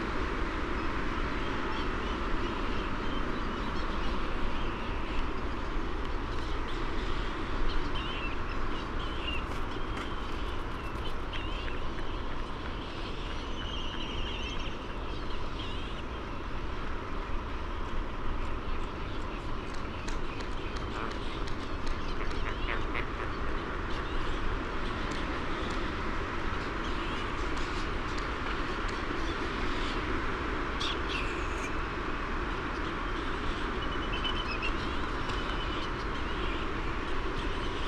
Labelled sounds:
White Tern (Gygis alba)
- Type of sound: call